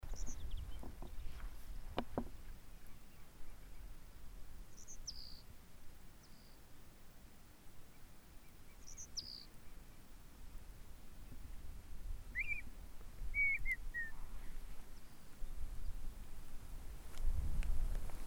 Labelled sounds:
Hellmayr's Pipit (Anthus hellmayri)
- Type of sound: song
- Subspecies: brasilianus
- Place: Estancia La Aurora del Palmar, Ubajay, Entre Rios, Argentina
- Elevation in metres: 50
- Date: 2011-08-27 13:00
- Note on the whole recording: Flight display